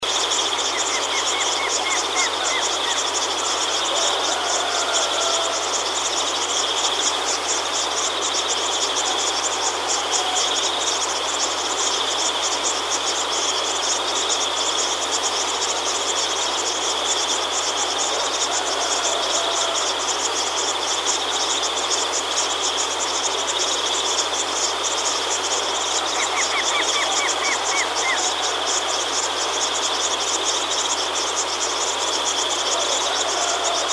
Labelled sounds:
Koepcke's Screech Owl (Megascops koepckeae)
- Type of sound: song
- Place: La Granja Mine, Cajamarca, Peru
- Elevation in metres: 2250
- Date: 2007-08-01 17:20
- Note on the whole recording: Response to playback by a bird unseen in arid Maranon valley. Generator for mining camp in background. Bracken fern scrub with a few scattered trees. Responding to playback from Apurimac valley form. Mostly from higher-pitched voice (female?), with one song from lower-pitched voice (male?) at end